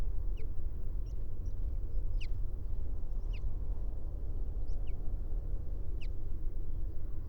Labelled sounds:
Common Chaffinch (Fringilla coelebs)
- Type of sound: flight call
- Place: Easington, East Riding of Yorkshire, England, United Kingdom
- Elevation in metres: 10
- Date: 2023-09-15 06:30